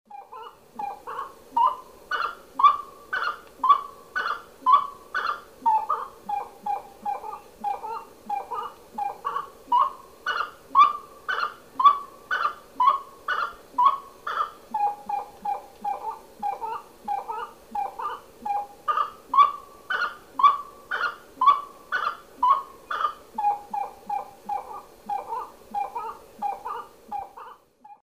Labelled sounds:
Grey-cowled Wood Rail (Aramides cajaneus)
- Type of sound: duet
- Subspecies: cajaneus
- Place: Napo: Between Tena and Archidona, Ecuador
- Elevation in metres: 535